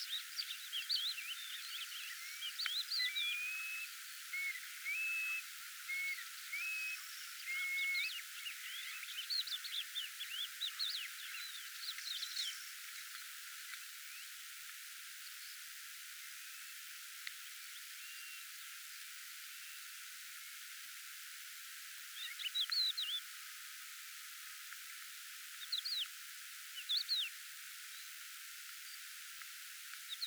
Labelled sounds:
Thekla's Lark (Galerida theklae)